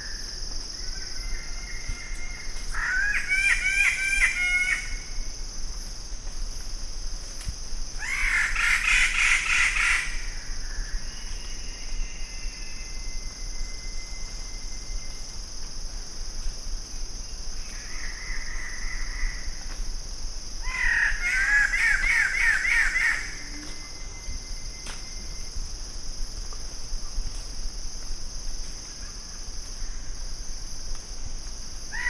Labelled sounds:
Standardwing (Semioptera wallacii)
- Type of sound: call